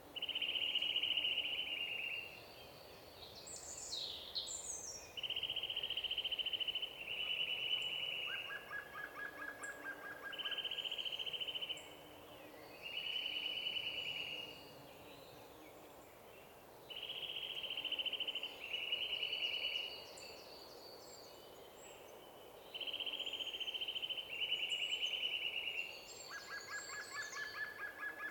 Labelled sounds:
European Green Woodpecker (Picus viridis)